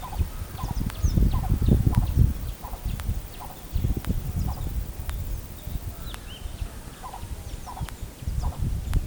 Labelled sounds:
Blue-bearded Bee-eater (Nyctyornis athertoni)
- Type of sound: call
- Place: Booluvampatti, Coimbatore, Tamil Nadu, India
- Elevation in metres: 480
- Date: 2015-07-20 08:00